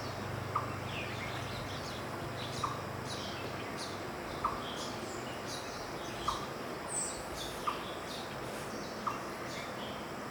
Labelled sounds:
Taiwan Barbet (Psilopogon nuchalis)